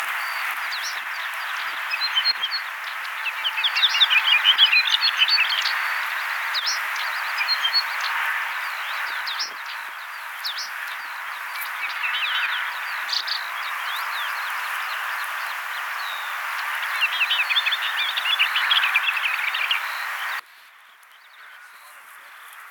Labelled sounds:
Booted Warbler (Iduna caligata)
- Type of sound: song
- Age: adult
- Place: Коргалжын, Korgalzhyn District, Akmola Province, Kazakhstan
- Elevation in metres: 340
- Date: 2023-05-25 08:00